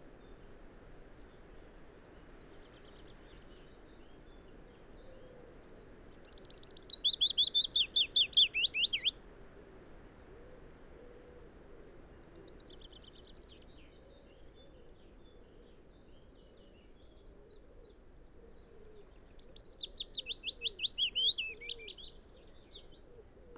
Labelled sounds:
Willow Warbler (Phylloscopus trochilus)
- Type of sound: song